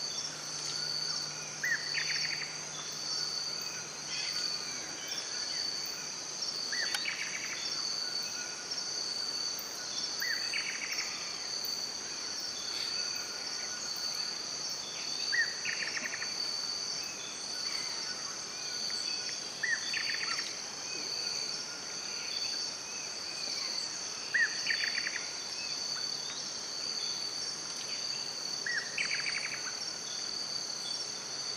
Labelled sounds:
Blackish Antbird (Cercomacroides nigrescens)
- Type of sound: song
- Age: adult
- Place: Ponte dos incapazes, Porto Velho, Rondônia, Brazil
- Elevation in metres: 90
- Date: 2023-08-05 6:26
- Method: in the hand